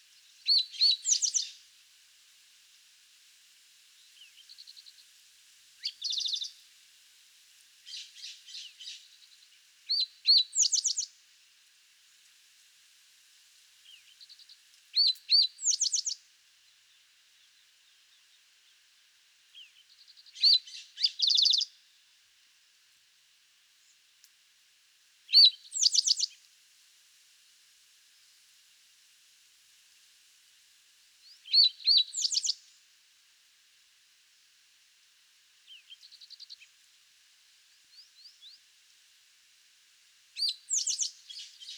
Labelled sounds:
Spotted Towhee (Pipilo maculatus)
- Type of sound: song
- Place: la colonia, cerca de Noxchiltan, Mexico
- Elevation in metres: 2100
- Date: 2022-09-03 10:48